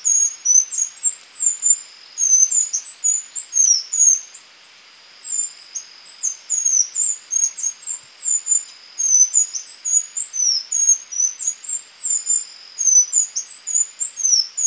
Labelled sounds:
Sooty-faced Finch (Arremon crassirostris)
- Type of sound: song